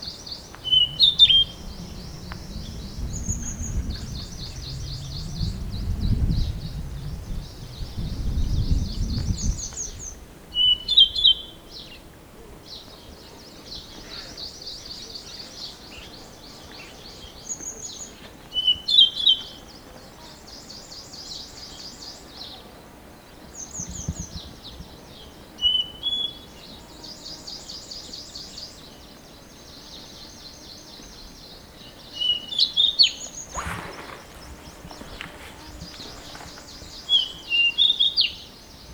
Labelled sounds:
Rusty-tailed Flycatcher (Ficedula ruficauda)
- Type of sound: song
- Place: Nako Bus Stop (near Nako), Shimla Division, Himachal Pradesh, India
- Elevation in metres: 3600
- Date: 2023-06-03 07:00